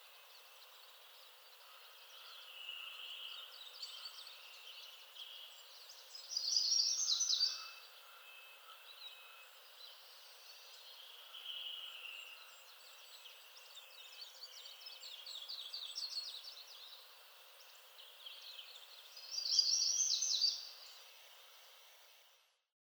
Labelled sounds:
Hermit Warbler (Setophaga occidentalis)
- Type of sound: song